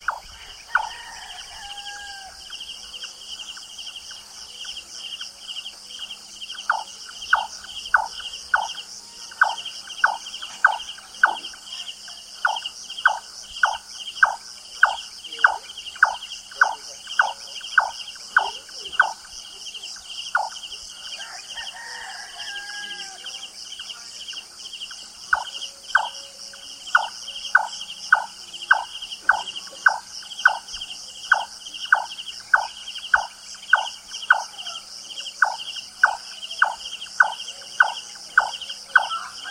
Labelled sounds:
Large-tailed Nightjar (Caprimulgus macrurus)
- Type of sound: song
- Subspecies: salvadorii
- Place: Klias Forest Reserve, Sabah, Borneo, Malaysia
- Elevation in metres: 30
- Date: 2014-10-31 05:30